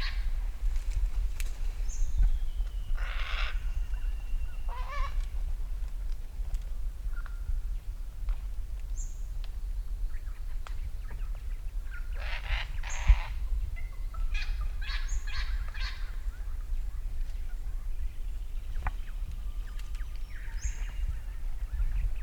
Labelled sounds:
Yellow-tailed Black Cockatoo (Zanda funerea)
- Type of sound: call